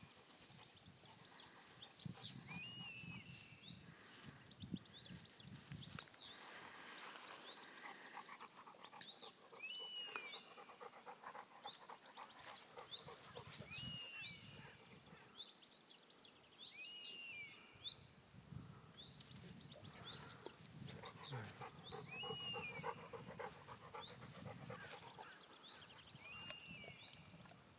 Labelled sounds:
European Honey Buzzard (Pernis apivorus)